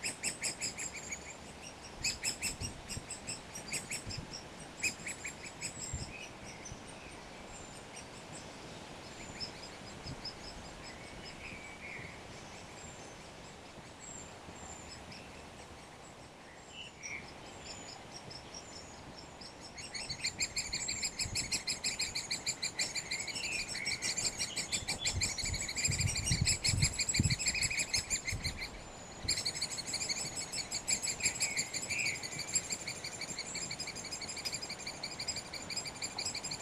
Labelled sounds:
Great Spotted Woodpecker (Dendrocopos major)